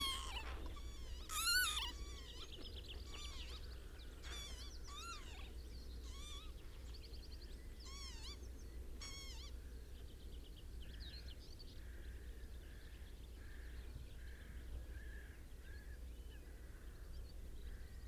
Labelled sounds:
Northern Lapwing (Vanellus vanellus)
- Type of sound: call, flight call
- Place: Ryedale District (near West Heslerton), North Yorkshire, England, United Kingdom
- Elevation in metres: 160
- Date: 2017-05-25 05:57
- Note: Lapwing calls ... not filtered ... parabolic ... background noise